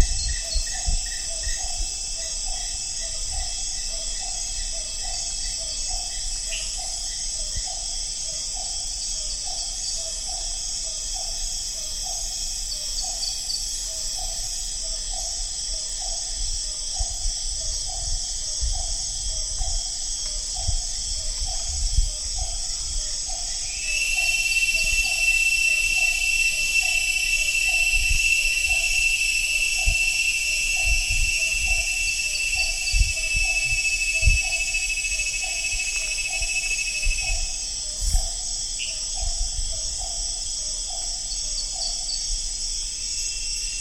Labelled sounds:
Marbled Wood Quail (Odontophorus gujanensis)
- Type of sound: song